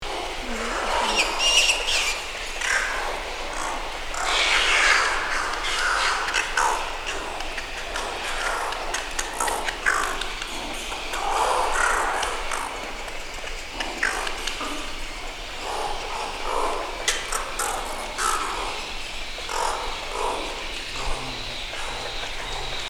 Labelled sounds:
Oilbird (Steatornis caripensis)
- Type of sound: begging call
- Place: Cerro Roraima, Bolivar, Venezuela
- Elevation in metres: 2700
- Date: 2008-07-05 14:30
- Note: highest known colony in the world; also unusual in that many nests are in full sunlight